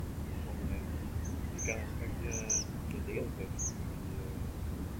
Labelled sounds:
Tree Pipit (Anthus trivialis)
- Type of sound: flight call
- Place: Tessenderlo, Limburg, Vlaanderen, Belgium
- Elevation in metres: 30
- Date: 2017-09-30